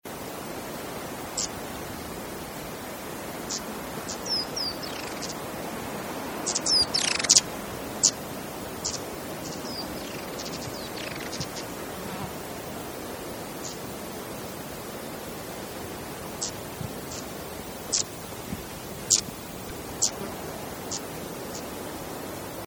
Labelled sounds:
Red-tailed Comet (Sappho sparganurus)
- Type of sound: chase calls
- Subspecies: sapho
- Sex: male
- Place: Catamarca: between Las Juntas and La Silleta, Argentina
- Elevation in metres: 2000
- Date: 2022-11-25 18:39
- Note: Podocarpus forest. 2 males